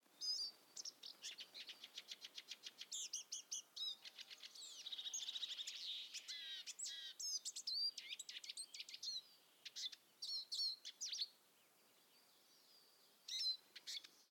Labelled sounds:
Eurasian Siskin (Spinus spinus)
- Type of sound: song
- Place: Snieznik Massif, Kłodzko County, Lower Silesian Voivodeship, Poland
- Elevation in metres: 1200
- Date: 2023-05-05 10:30